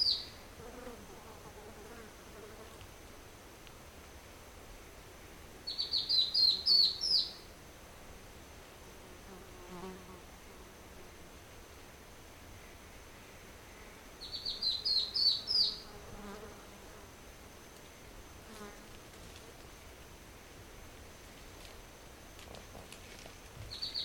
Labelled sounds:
Black-throated Antbird (Myrmophylax atrothorax)